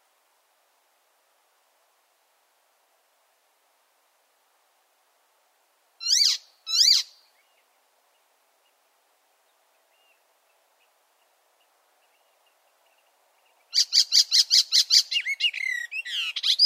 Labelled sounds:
Icterine Warbler (Hippolais icterina)
- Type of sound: song